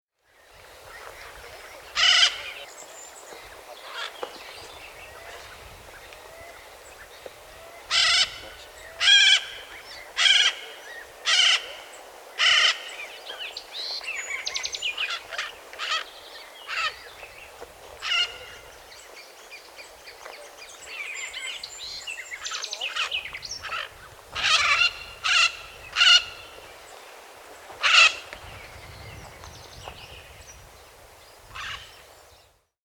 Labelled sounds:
White-capped Parrot (Pionus seniloides)
- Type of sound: call
- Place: Parque Nacional Chingazo, Cundinamarca, Colombia
- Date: 2010-01-09 06:40